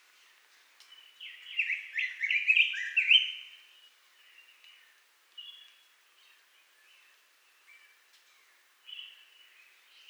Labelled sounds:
Yellow Grosbeak (Pheucticus chrysopeplus)
- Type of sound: song